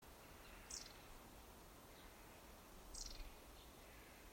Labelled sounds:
Long-tailed Tit (Aegithalos caudatus)
- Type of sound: call
- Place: Bredvik, Nordmaling Municipality, Västerbottens län, Sweden
- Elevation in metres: 10
- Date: 2020-07-05 08:25